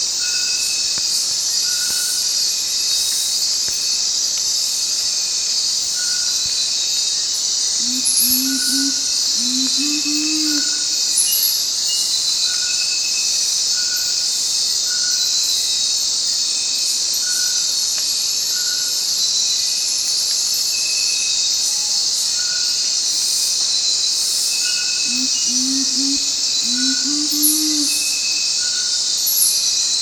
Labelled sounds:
Nocturnal Curassow (Nothocrax urumutum)
- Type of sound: song
- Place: Shiripuno Lodge & Shiripuno Research Center, Ecuador
- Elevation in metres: 230
- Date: 2011-09-13 22:00
- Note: Abundant all year around. Noctunal Curassow is NOT that nocturnal at all; it only sings at night, several times encounter on the ground, capture on trap cameras and Waorani People agree with this comment